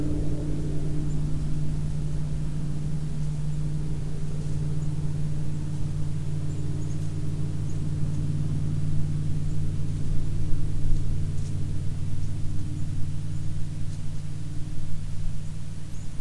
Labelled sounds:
Dusky Grasswren (Amytornis purnelli)
- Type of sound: call
- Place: Honeymoon Range, Barkly Shire, Northern Territory, Australia
- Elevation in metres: 380
- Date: 2017-05-27 07:30
- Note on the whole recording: ARU recording. This features a small foraging group of birds emitting contact calls. It's interesting that a number of these foraging contact calls appear in the sub-4 kHz range, well below where we typically hear this species